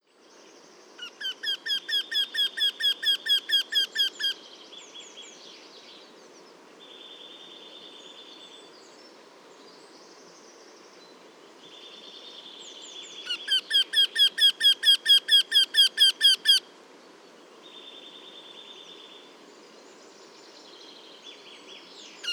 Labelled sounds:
Eurasian Wryneck (Jynx torquilla)
- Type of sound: song
- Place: Baggböle, Umeå, Västerbottens län, Sweden
- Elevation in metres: 10
- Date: 2018-05-08 07:00